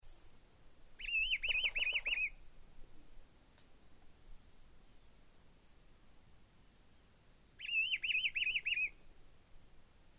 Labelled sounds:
Bar-winged Wren-Babbler (Spelaeornis troglodytoides)
- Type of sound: song
- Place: Mandala Pass, Arunachal Pradesh, India
- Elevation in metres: 2500
- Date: 2011-04-15 12:45